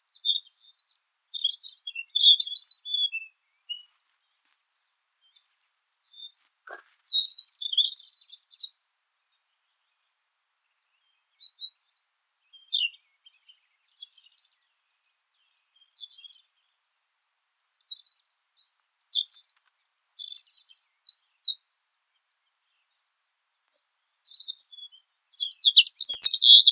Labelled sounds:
European Robin (Erithacus rubecula)
- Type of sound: song